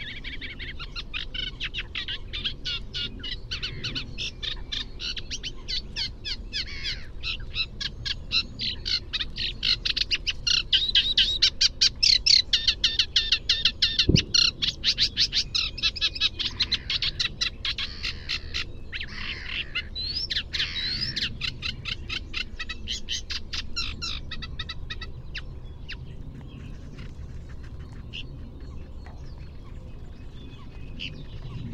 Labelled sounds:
Eurasian Reed Warbler (Acrocephalus scirpaceus)
- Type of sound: song